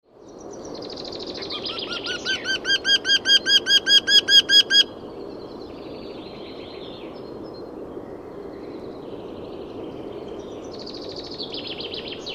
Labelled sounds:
Eurasian Wryneck (Jynx torquilla)
- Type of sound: song
- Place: Viernheimer Heide, Germany
- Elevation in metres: 98
- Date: 2010-04-29 13:45